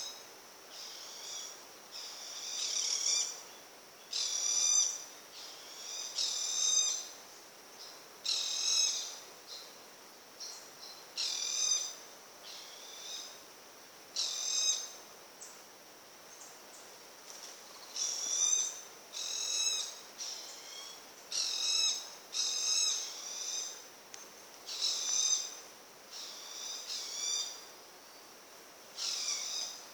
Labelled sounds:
Boat-billed Flycatcher (Megarynchus pitangua)
- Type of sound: call